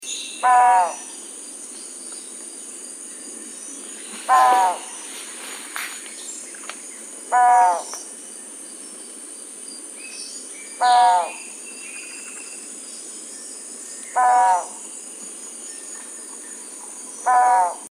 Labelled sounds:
Broad-billed Motmot (Electron platyrhynchum)
- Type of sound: song
- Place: Cristalino Jungle Lodge, MT, Brazil
- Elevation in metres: 250
- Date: 2009-10-16 17:00